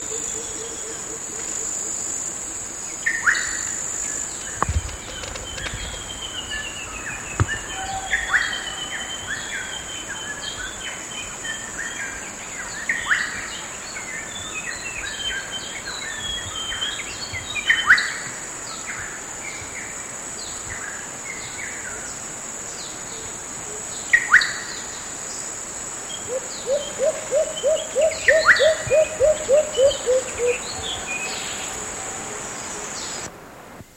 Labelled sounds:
White-bibbed Fruit Dove (Ptilinopus rivoli)
- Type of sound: song
- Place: Kai Besar, Indonesia
- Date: 1998-03-27
- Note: Previously published on AVoCet as AV5557. Certainty: 100%. ID determined by: seen calling. GPS: Estimate from Google Earth. Habitat: calling in scrubby habitat